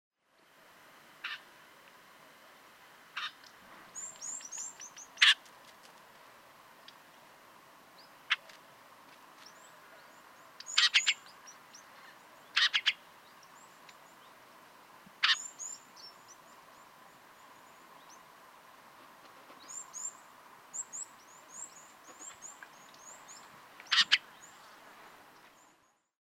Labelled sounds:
Mocking Cliff Chat (Thamnolaea cinnamomeiventris)
- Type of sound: call
- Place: Jemma Valley, Ethiopia
- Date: 2015-12-01 16:00